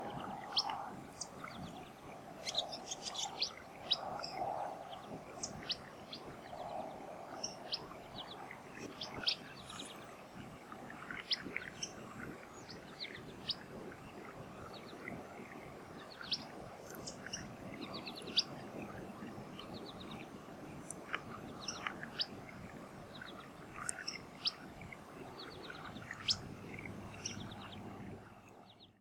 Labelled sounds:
Willow Flycatcher (Empidonax traillii)
- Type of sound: call
- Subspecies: adastus
- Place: Park City, Summit County, Utah, United States
- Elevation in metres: 1900
- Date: 2014-07-25 06:30
- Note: 2 birds calling on opposite sides of road and creek. One male had previously been singing from somewhere in between the two calling birds. Both individuals were perched 3M high at the tops of Peachleaf Willow